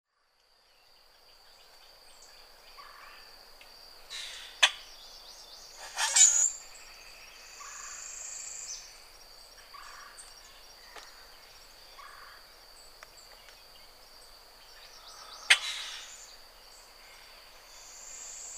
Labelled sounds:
Common Grackle (Quiscalus quiscula)
- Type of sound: song
- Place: Ochopee, Collier County, Florida, United States
- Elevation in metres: 0
- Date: 2022-02-27 08:22